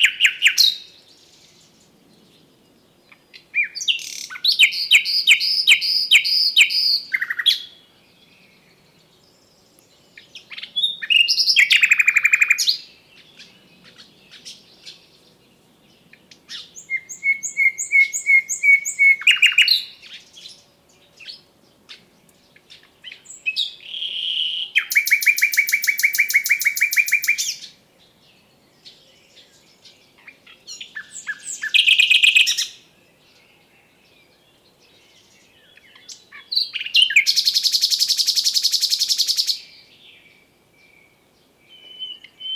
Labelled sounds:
Common Nightingale (Luscinia megarhynchos)
- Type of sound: song